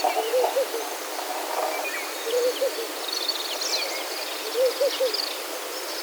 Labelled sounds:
Laughing Dove (Spilopelia senegalensis)
- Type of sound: song
- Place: Hells Gate National Park (near Sulmac Village), Naivasha, Nakuru County, Kenya
- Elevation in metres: 1900
- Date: 2022-04-13 09:00
- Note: three strophes